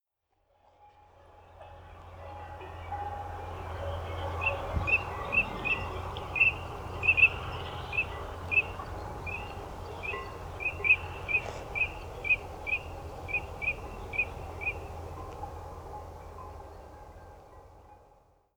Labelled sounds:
Eurasian Teal (Anas crecca)
- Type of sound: flight call
- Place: Casali del Manco (near Neto di Monaco), Province of Cosenza, Calabria, Italy
- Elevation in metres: 1300
- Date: 2022-12-31 12:52
- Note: A small group flying over the surface of the water